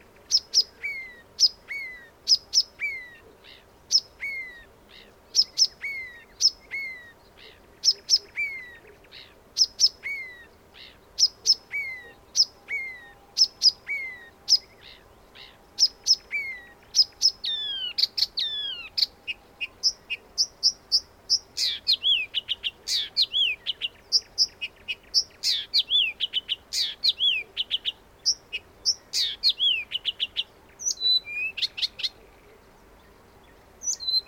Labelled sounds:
Blyth's Reed Warbler (Acrocephalus dumetorum)
- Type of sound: song